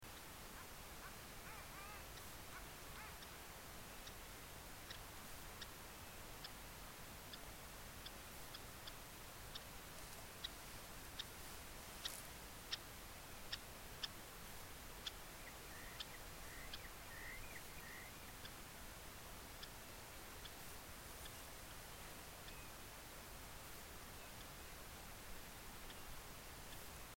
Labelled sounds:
Red-necked Phalarope (Phalaropus lobatus)
- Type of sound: flight call
- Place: Ammarnas, Swedish Lapland, Sweden
- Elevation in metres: 841
- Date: 2009-06-20 08:00
- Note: pair flying